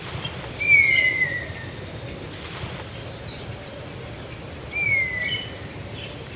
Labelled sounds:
Savanna Hawk (Buteogallus meridionalis)
- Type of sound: flight call, song
- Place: Goiânia Goiás, Haras Porto Novo., Brazil
- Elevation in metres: 850
- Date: 2020-03-12 7:21